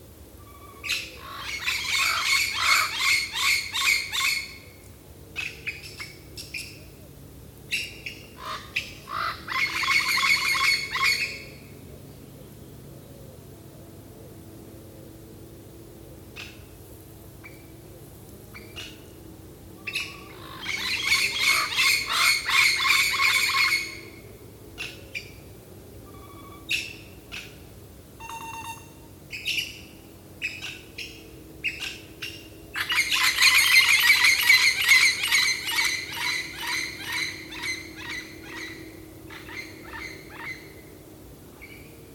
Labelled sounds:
Orange-winged Amazon (Amazona amazonica)
- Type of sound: song
- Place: Jaboticabal, São Paulo, Brazil
- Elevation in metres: 550
- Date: 2020-07-26 08:52